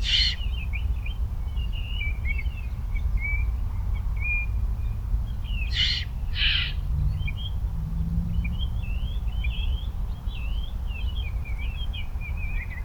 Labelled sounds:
Eurasian Eagle-Owl (Bubo bubo)
- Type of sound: begging call